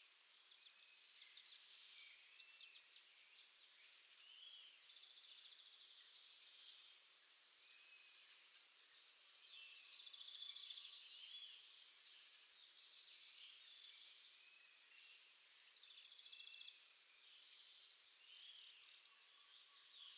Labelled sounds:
Brown Creeper (Certhia americana)